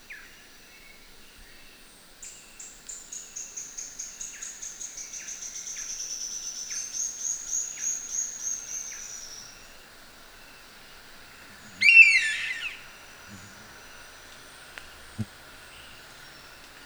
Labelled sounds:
Grey-lined Hawk (Buteo nitidus)
- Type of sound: chamado